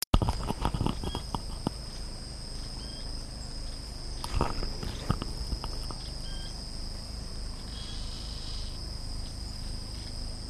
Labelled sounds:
Plain-crowned Spinetail (Synallaxis gujanensis)
- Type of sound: call
- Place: Explorer's Inn, Tambopata, Peru
- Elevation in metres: 100
- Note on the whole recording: Former mystery 1395